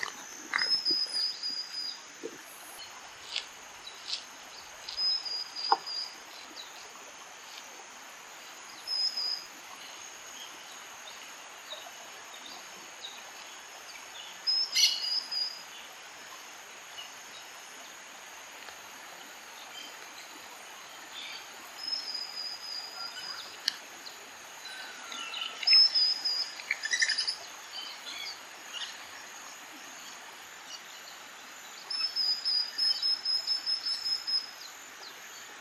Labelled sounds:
Swallow-winged Puffbird (Chelidoptera tenebrosa)
- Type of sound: song
- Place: Monte Alegre, Comunidade Tinguizal Kalunga, Goiás, Brazil
- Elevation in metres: 460
- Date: 2023-03-23 9:54